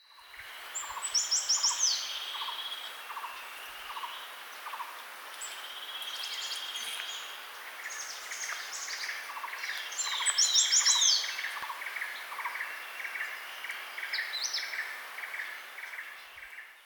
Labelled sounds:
Yellow-vented Warbler (Phylloscopus cantator)
- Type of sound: call, song
- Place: Nam Kat Yorla Pa (waterfall road), Oudomxay, Laos
- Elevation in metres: 900
- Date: 2024-03-30 16:45